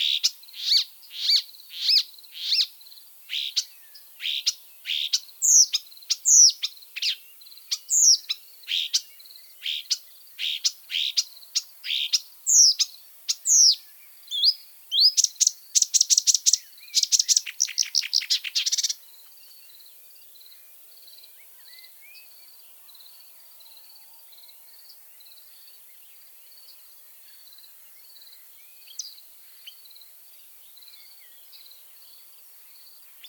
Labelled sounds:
Marsh Warbler (Acrocephalus palustris)
- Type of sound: song